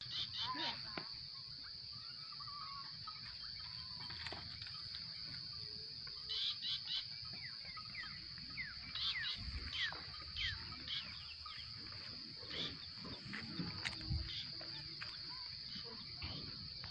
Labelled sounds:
Spotted Palm Thrush (Cichladusa guttata)
- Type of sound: call
- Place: Mandegee farm, oloitoktok, Kenya
- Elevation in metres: 1500
- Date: 2020-11-14 18:37